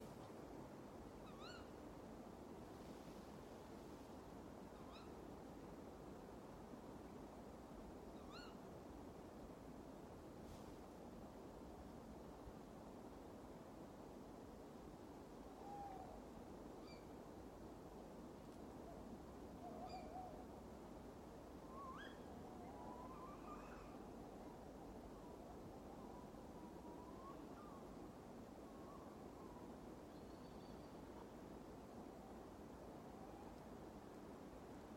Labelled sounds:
Tawny Owl (Strix aluco)
- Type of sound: call, song
- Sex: female, male
- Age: adult
- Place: Uppsala, Uppsala, Uppsala County, Sweden
- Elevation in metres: 40
- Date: 2022-01-20 17:33
- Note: Mixed forest with mainly conifers next to an urban area